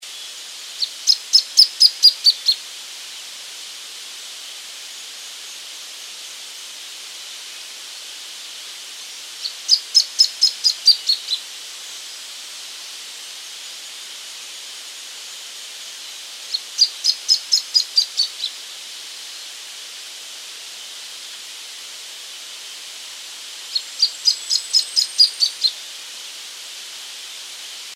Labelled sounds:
Spot-breasted Thornbird (Phacellodomus maculipectus)
- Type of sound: song
- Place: Parque Provincial Potrero de Yala, Jujuy, Argentina
- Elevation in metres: 1680
- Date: 2006-12-05 06:46